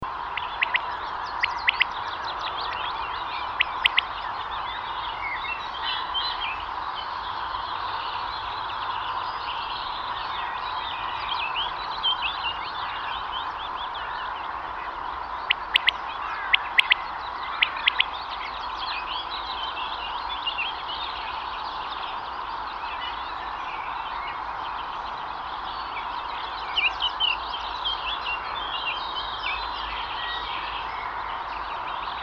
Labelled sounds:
Common Quail (Coturnix coturnix)
- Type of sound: flight call
- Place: Beuninger Achterveld, Losser, Overijssel, Netherlands
- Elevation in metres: 30
- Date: 1999-05-15 07:32
- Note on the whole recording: In the middle of a large grass field for hay production. Vegetation height perhaps 20cm